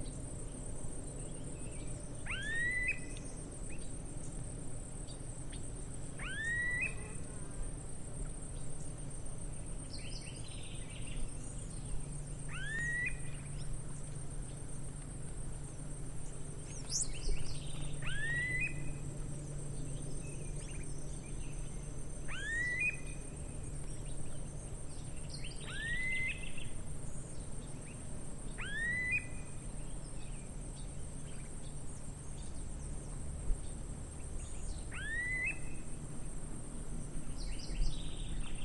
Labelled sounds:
Smooth-billed Ani (Crotophaga ani)
- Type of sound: song